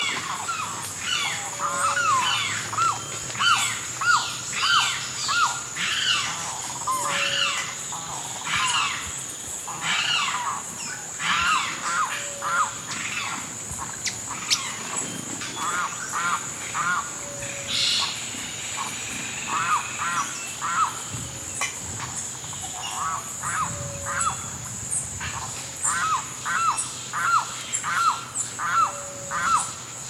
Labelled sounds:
Limpkin (Aramus guarauna)
- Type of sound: ID certainty 100%. (Archiv. tape 172 side B track 43 seq. A)